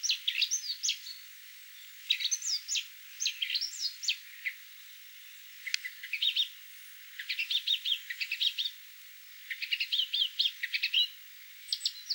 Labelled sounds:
Eurasian Blackcap (Sylvia atricapilla)
- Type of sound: song